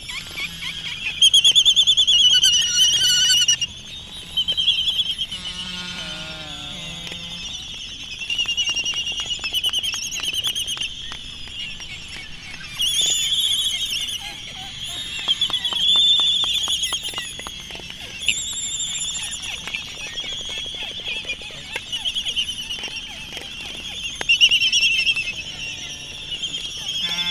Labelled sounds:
Laysan Albatross (Phoebastria immutabilis)